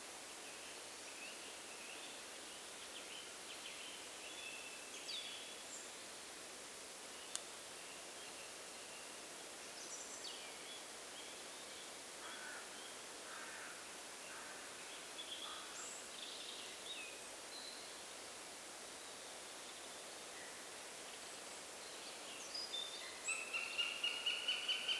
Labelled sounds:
Northern Goshawk (Accipiter gentilis)
- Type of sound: song